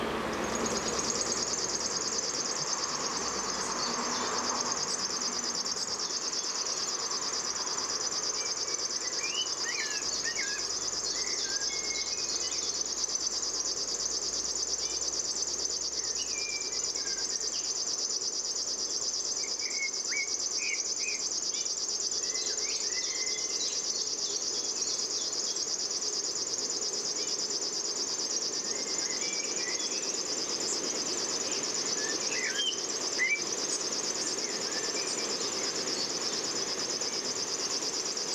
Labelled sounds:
River Warbler (Locustella fluviatilis)
- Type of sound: song
- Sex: male
- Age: adult
- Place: Fussingø off-lead dog park (near Randers), Randers Municipality, Central Denmark Region, Denmark
- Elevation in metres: 20
- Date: 2022-05-25 15:00
- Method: in the hand